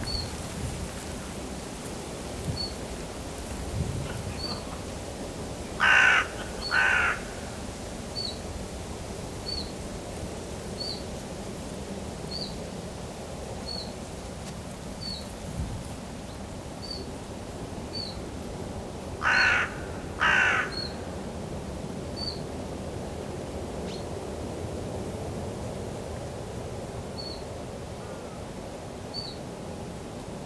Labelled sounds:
Common Chiffchaff (Phylloscopus collybita)
- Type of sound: call